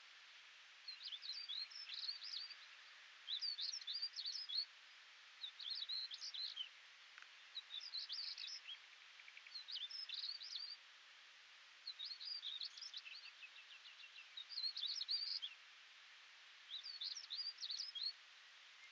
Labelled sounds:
European Stonechat (Saxicola rubicola)
- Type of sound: song